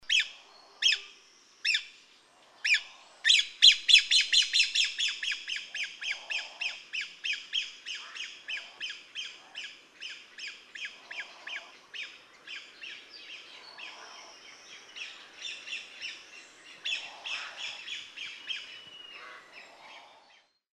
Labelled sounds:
African Pied Hornbill (Lophoceros fasciatus)
- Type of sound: call
- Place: Abuko Nature Reserve, Gambia
- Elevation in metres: 10
- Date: 2018-06-19 10:45